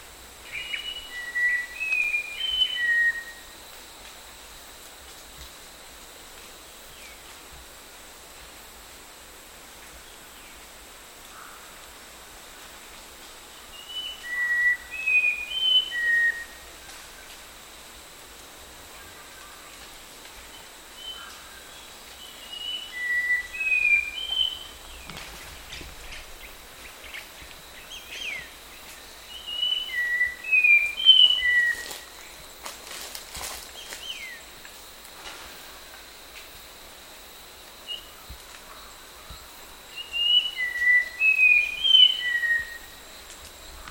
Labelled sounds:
Sooty-capped Babbler (Malacopteron affine)
- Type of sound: song
- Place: Menanggol tributary, Lower Kinabatangan River, Sabah, Borneo, Malaysia
- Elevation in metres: 10
- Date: 2013-08-21 08:00